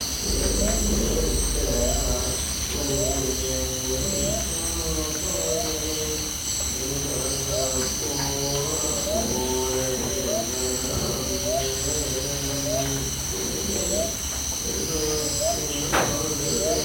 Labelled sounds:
Brown Hawk-Owl (Ninox scutulata)
- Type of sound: call
- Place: Mallapuzhassery, Pathanamthitta, Kerala, India
- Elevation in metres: 10
- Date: 2019-10-14 03:00
- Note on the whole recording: A lone bird heard at night. Recorded and processed using Yu Yureka 2/RecForge II/ocenaudio